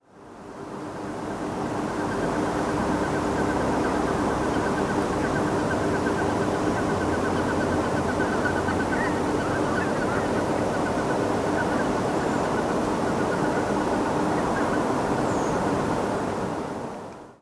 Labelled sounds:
Common Goldeneye (Bucephala clangula)
- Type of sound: nocturnal flight call
- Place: Tartu, Tartu City, Tartu maakond, Estonia
- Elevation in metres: 70
- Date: 2019-10-02 23:00